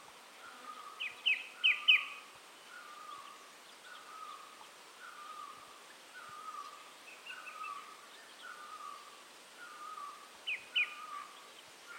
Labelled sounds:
Blyth's Shrike-babbler (Pteruthius aeralatus)
- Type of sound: song
- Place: Doi Lang, Fang District, Chiang Mai, Thailand
- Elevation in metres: 1600
- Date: 2020-02-25 09:00